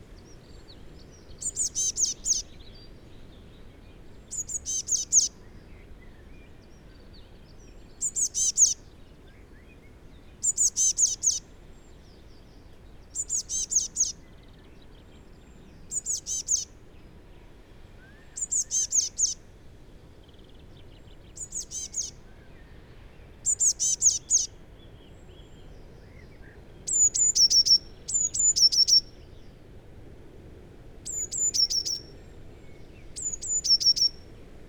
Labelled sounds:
Eurasian Blue Tit (Cyanistes caeruleus)
- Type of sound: song